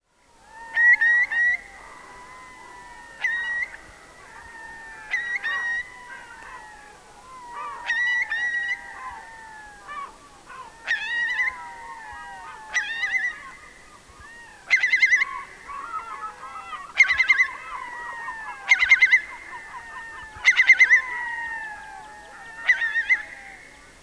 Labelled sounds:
Eurasian Curlew (Numenius arquata)
- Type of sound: alarm call
- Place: Iso Tolkansuo, Utajärvi-Vaala, Pohjois-Pohjanmaa, Finland
- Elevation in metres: 130
- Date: 2021-07-14 04:55